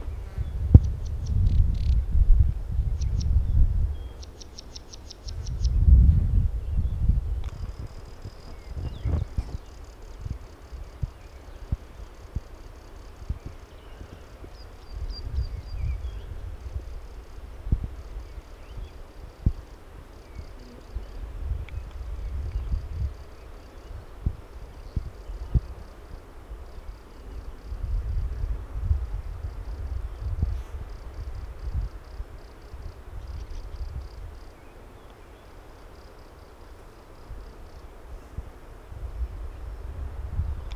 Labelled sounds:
Karoo Prinia (Prinia maculosa)
- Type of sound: call